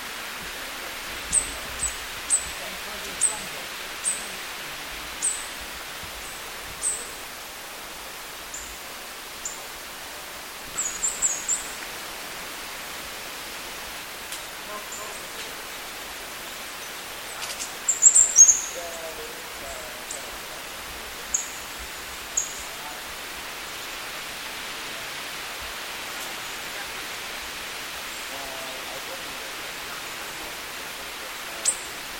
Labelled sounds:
Black-fronted Flowerpecker (Dicaeum igniferum)